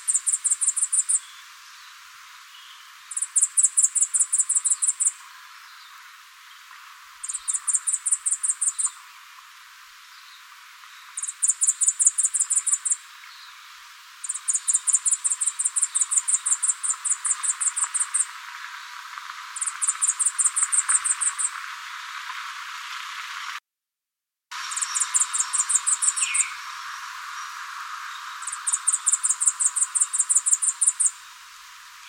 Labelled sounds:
Red Fody (Foudia madagascariensis)
- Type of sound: song